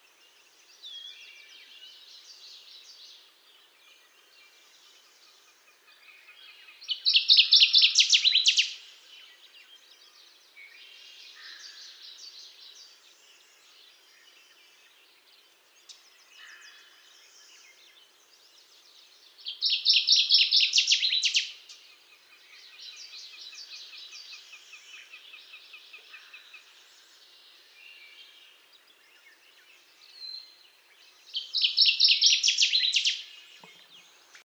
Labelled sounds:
Northern Waterthrush (Parkesia noveboracensis)
- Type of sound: song